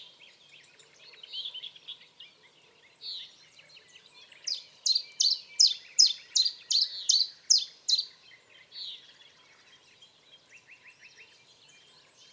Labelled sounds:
Common Chiffchaff (Phylloscopus collybita)
- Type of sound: song